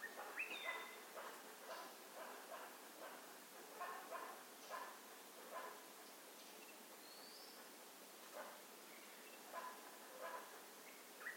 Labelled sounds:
Crowned Eagle (Stephanoaetus coronatus)
- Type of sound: call